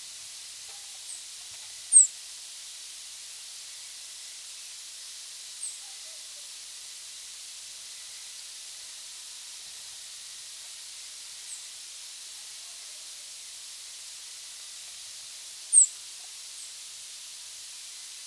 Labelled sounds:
Rock Bunting (Emberiza cia)
- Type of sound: alarm call